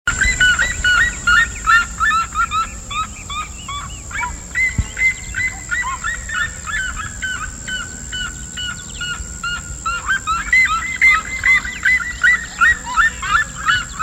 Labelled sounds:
Red-legged Seriema (Cariama cristata)
- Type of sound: song
- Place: Agua Fria Road, Chapada dos Guimaraes, MT, Brazil
- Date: 2002-06-08 7:55